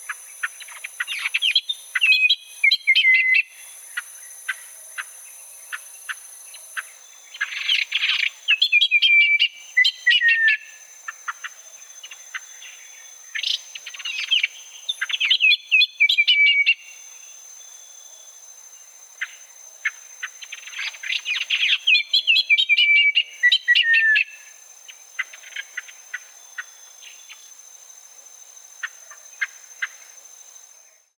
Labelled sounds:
Mountain Illadopsis (Illadopsis pyrrhoptera)